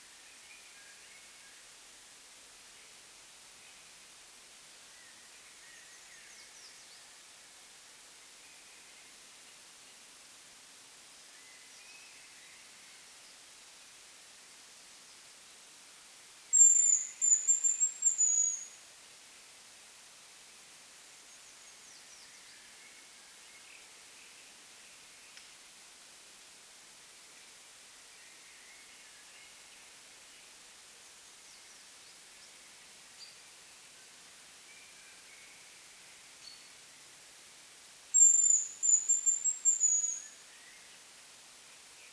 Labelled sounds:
Hazel Grouse (Tetrastes bonasia)
- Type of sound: song